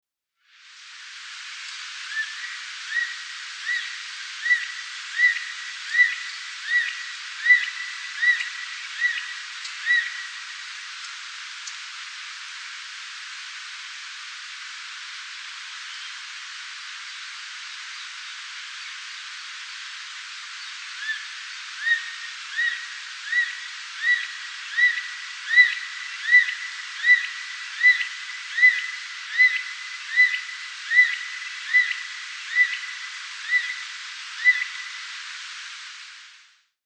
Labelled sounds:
Pallid Honeyguide (Indicator meliphilus)
- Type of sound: song
- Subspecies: meliphilus
- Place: Diani, coastal province, Kenya
- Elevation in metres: 10
- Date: 2011-02-03 09:45